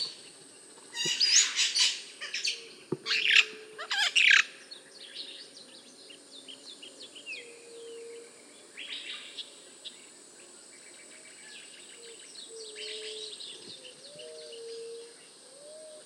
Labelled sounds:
Pacific-slope Flycatcher (Empidonax difficilis)
- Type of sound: call